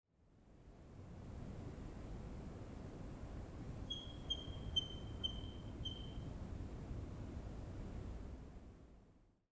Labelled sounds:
Little Grebe (Tachybaptus ruficollis)
- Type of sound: nocturnal flight call
- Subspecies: poggei
- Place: Tianlin Community, Shanghai, China
- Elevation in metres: 10
- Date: 2022-05-30 00:13